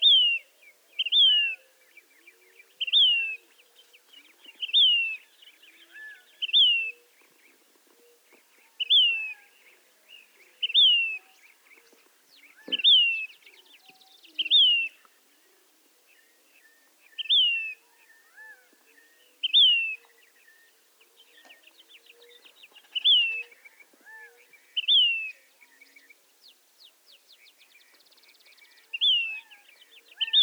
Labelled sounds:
Say's Phoebe (Sayornis saya)
- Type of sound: song